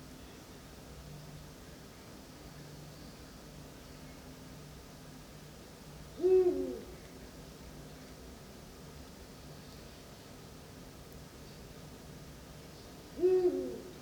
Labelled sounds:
Eurasian Eagle-Owl (Bubo bubo)
- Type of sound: song